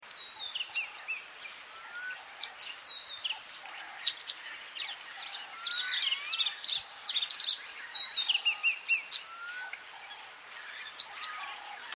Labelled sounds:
Spotted Flycatcher (Muscicapa striata)
- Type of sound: call
- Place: Mahango Game Park, Namibia
- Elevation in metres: 1000
- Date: 2009-11-21 8:42